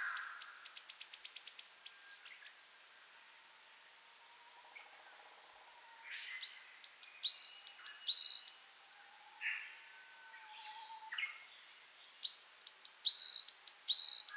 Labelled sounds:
Varied Tit (Sittiparus varius)
- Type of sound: song